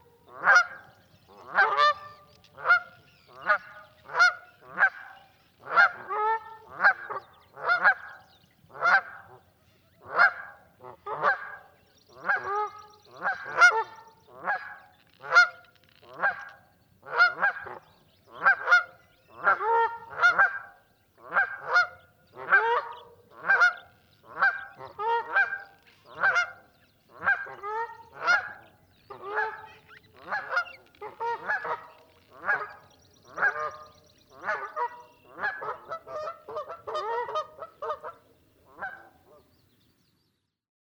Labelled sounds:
Canada Goose (Branta canadensis)
- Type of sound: call